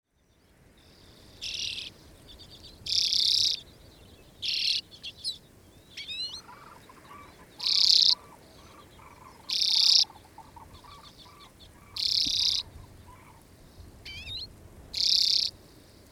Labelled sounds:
Arctic Redpoll (Acanthis hornemanni)
- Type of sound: call, song
- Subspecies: exilipes
- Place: Laguna Kayngypilgyn, Beringovsky, Chukotka Autonomous Okrug, Russian Federation
- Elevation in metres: 0
- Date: 2019-06-20 15:00